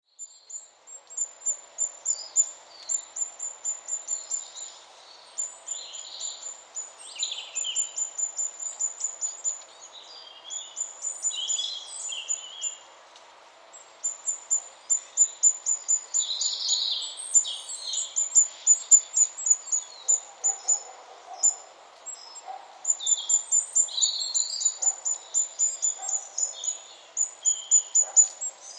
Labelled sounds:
Common Firecrest (Regulus ignicapilla)
- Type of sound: call, Territorial call
- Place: Sisalde, Ames, A Coruña, Galicia, Spain
- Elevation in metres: 30
- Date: 2022-11-03 18:30